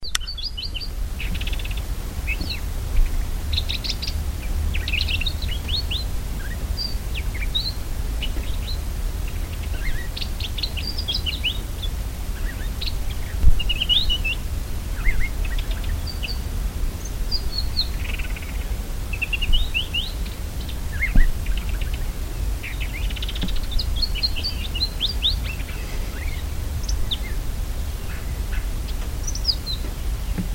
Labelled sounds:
Layard's Warbler (Curruca layardi)
- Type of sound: song
- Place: Graaff-Reinet, Western District, Eastern Cape, South Africa
- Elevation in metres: 1100
- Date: 2015-04-26 14:30